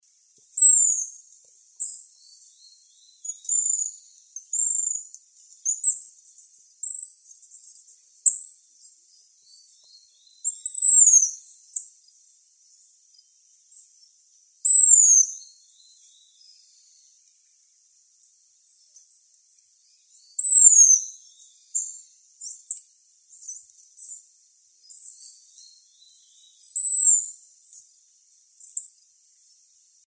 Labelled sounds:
Fiery-throated Fruiteater (Pipreola chlorolepidota)
- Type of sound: call, song
- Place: Quebrada Mishquiyacu, Moyobamba, Peru
- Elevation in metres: 1600
- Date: 2010-12-24